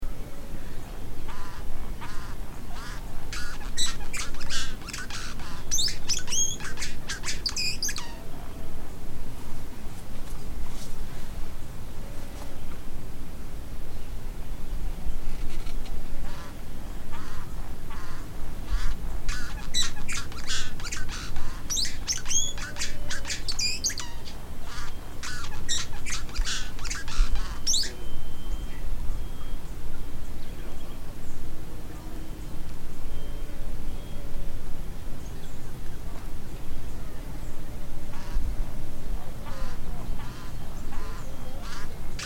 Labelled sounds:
White-throated Hummingbird (Leucochloris albicollis)
- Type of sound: song
- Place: Pico da Caledônia, Nova Friburgo, RJ, Brazil
- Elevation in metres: 1800
- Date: 2014-09-28 12:35
- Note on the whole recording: Squeaky, jumbly song from bird ~5m away perched in tree near trailhead to Pico. Actual elevation more like 2100m here. Signal amplified a few dB